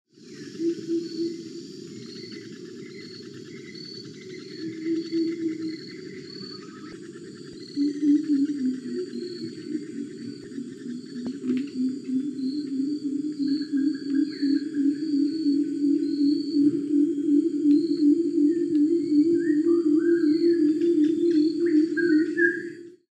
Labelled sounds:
Greater Coucal (Centropus sinensis)
- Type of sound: song
- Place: Swamp loop. Taman Negara, Pahang, Malaysia
- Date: 2014-06-04 17:00
- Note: Heavily filtered. Two birds